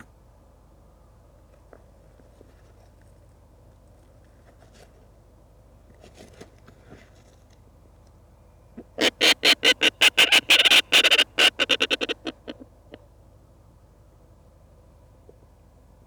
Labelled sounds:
Snow Petrel (Pagodroma nivea)
- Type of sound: call